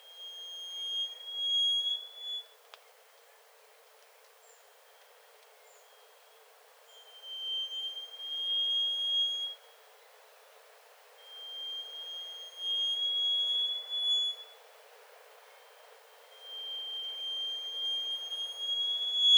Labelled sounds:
Black-and-gold Cotinga (Lipaugus ater)
- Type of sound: song